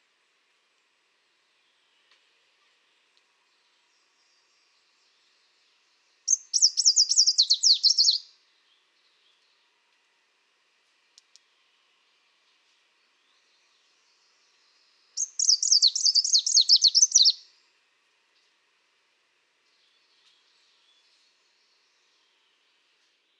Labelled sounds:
Greenish Warbler (Phylloscopus trochiloides)
- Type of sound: song